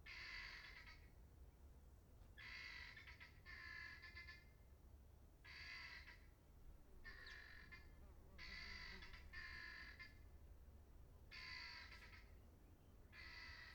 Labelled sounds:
Helmeted Guineafowl (Numida meleagris)
- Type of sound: alarm call